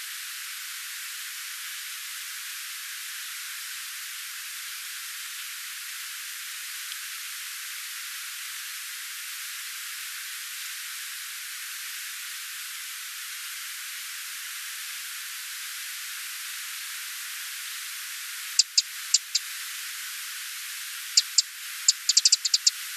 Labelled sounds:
Eurasian Wren (Troglodytes troglodytes)
- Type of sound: call